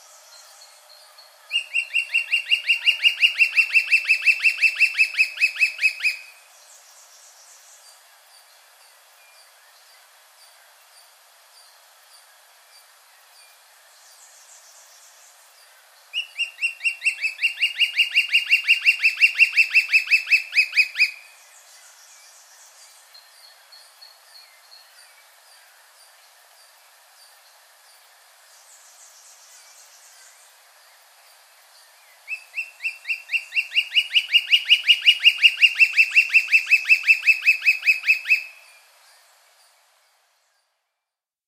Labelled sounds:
Planalto Woodcreeper (Dendrocolaptes platyrostris)
- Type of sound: song
- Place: Parque Estadual Intervales, SP, Brazil
- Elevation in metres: 800
- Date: 2016-09-14 06:30